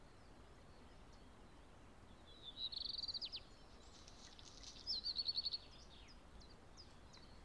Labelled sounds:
Black Redstart (Phoenicurus ochruros)
- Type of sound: song
- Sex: male
- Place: Les Combes, France
- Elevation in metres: 1800
- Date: 2023-06-19 06:30
- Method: in the hand